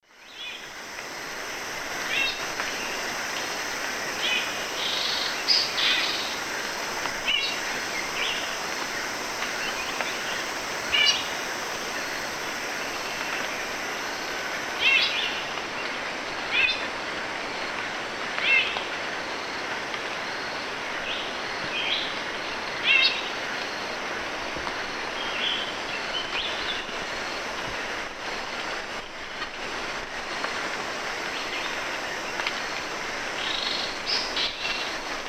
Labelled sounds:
Grey-eyed Bulbul (Iole propinqua)
- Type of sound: song
- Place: Road to Waterfall, Khao Soi Dao Wildlife Sanctuary, Thailand
- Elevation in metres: 340
- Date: 2014-06-25 15:45